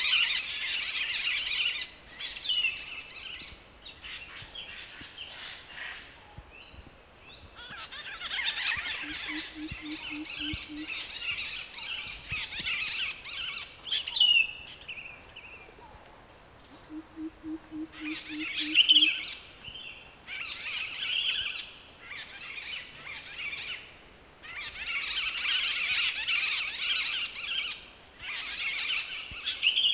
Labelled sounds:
Large Cuckooshrike (Coracina macei)
- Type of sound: flight call